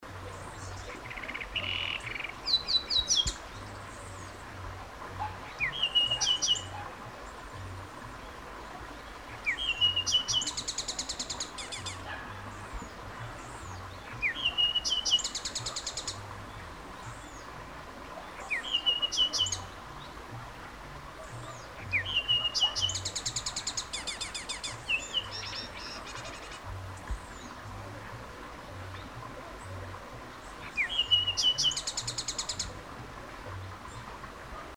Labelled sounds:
Black-and-white Seedeater (Sporophila luctuosa)
- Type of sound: song
- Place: Salento (alrededores), Quindio, Colombia
- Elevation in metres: 2000
- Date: 1998-09-14 11:12